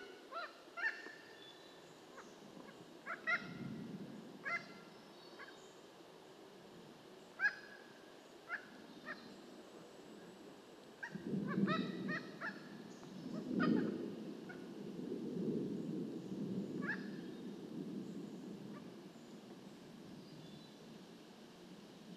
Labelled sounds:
Thick-billed Parrot (Rhynchopsitta pachyrhyncha)
- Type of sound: call